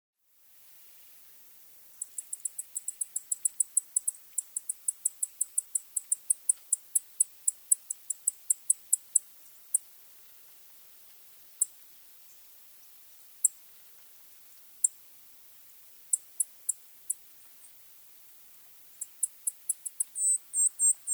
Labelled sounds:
Black-chinned Sparrow (Spizella atrogularis)
- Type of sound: call
- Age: adult
- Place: Otay Mountain, near Dulzura, San Diego County, California, United States
- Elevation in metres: 1000
- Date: 2022-04-21 08:10
- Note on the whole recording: many "tsit" calls with some "tseet" calls